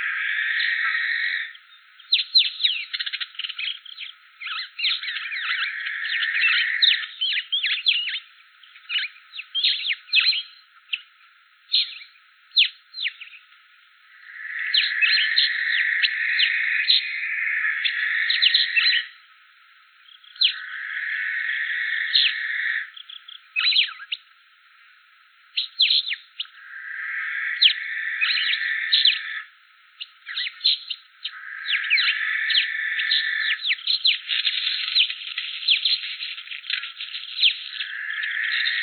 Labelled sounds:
Western Barn Owl (Tyto alba)
- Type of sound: call